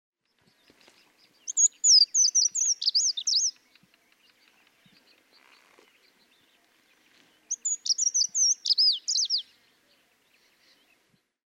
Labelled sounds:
Foxy Lark (Calendulauda alopex)
- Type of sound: song
- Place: West of Negele, Ethiopia
- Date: 2015-12-13 16:00